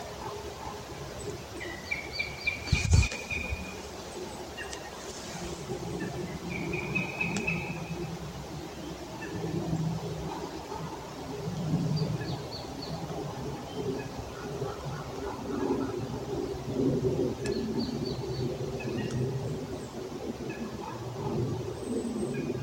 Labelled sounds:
Northern Goshawk (Accipiter gentilis)
- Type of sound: call, song
- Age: adult
- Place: Divoševci, Općina Velika Kopanica, Brod-Posavina County, Croatia
- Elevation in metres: 90
- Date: 2022-03-01 12:00
- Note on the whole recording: calling high from canopy before flying off further away; deciduous forest